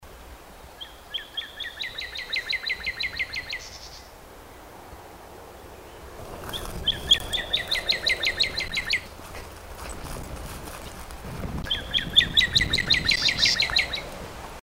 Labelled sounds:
Northern Cardinal (Cardinalis cardinalis)
- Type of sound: song
- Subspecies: canicaudus
- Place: Warbler Vista, Balcones Canyonlands NWR, Williamson County, Texas, United States
- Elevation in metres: 360
- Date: 2013-06-27 09:30